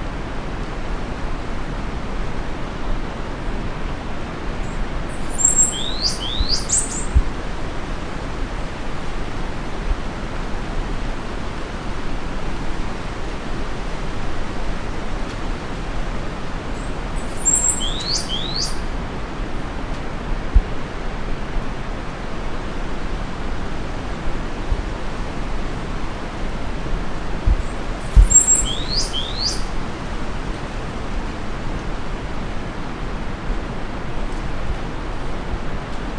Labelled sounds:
Slate-colored Seedeater (Sporophila schistacea)
- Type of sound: song